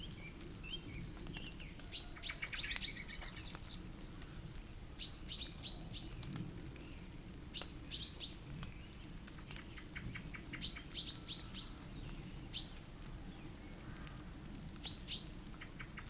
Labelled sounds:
Common Chaffinch (Fringilla coelebs)
- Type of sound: call
- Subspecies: coelebs
- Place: Ryedale District, (near Helperthorpe), North Yorkshire, England, United Kingdom
- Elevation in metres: 90
- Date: 2020-02-20 06:53